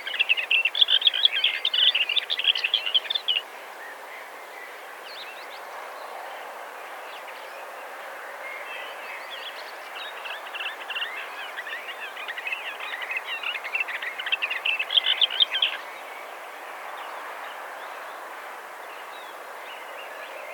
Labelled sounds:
Booted Warbler (Iduna caligata)
- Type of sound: song